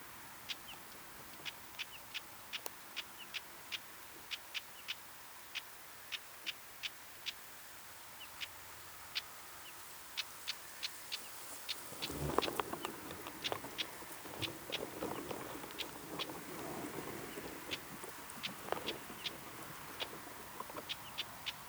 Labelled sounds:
Booted Warbler (Iduna caligata)